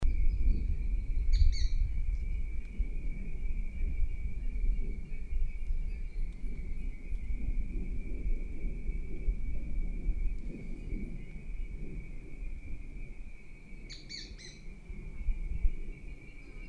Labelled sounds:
Rusty-headed Spinetail (Synallaxis fuscorufa)
- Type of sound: song
- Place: Cebolletas, Sierra Nevada de Santa Marta, Ciénaga, Magdalena, Colombia
- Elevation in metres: 2621
- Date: 2015-12-14 13:30